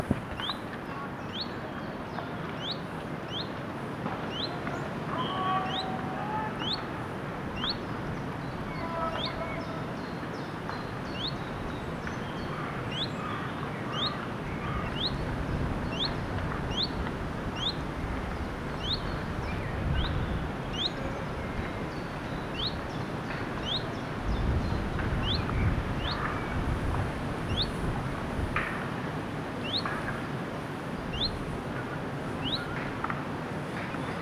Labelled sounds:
Common Chiffchaff (Phylloscopus collybita)
- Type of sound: call
- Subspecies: collybita
- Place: Groningen, Groningen, Groningen, Netherlands
- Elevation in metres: 0
- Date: 2022-04-10 11:00